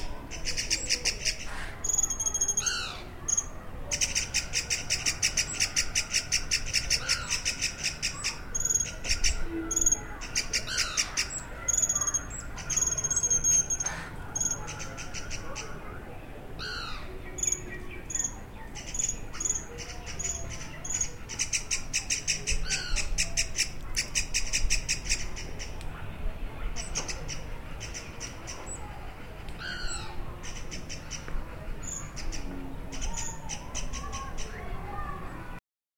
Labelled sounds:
Rufous Sibia (Heterophasia capistrata)
- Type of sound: call